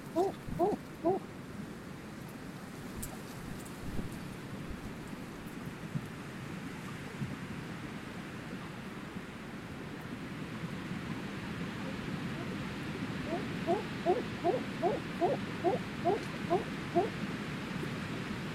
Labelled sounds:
Common Pheasant (Phasianus colchicus)
- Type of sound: call